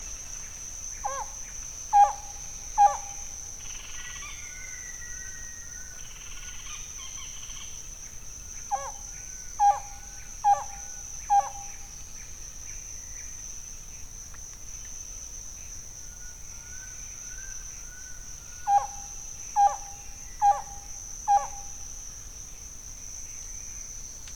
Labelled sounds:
Amazonian Antpitta (Hylopezus berlepschi)
- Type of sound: song
- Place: Carajás, Aguas Claras area, Pará, Brazil
- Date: 2005-01-11 10:15
- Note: ID certainty 100%. (Archiv. tape 352 side A track 9 seq. A)